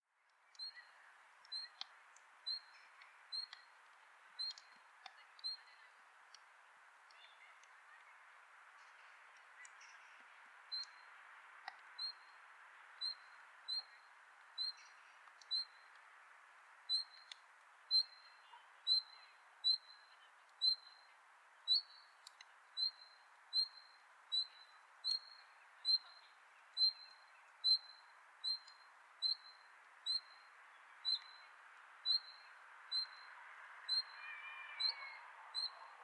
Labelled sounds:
Common Chiffchaff (Phylloscopus collybita)
- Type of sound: call
- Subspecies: tristis
- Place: Marina, Cork City, County Cork, Ireland
- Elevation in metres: 0
- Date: 2020-12-06 15:57
- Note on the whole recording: Persistent calling from a presumed Siberian Chiffchaff near Páirc Uí Chaoimh, with the proviso that it is impossible to be completely sure of the bird's genetic makeup or geographical provenance. The bird looked like a Siberian Chiffchaff also. Some amplification applied, also noise reduction and high pass filter below 2kHz to try to minimise distant traffic noise